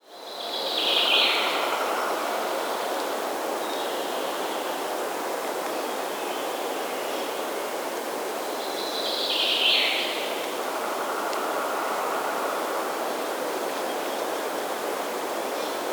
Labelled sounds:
Eurasian Three-toed Woodpecker (Picoides tridactylus)
- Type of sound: drumming
- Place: Latvakangas, Vaala, Kainuu, Finland
- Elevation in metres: 130
- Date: 2022-05-26 06:14
- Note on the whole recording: Eight drumming sets, first four very distant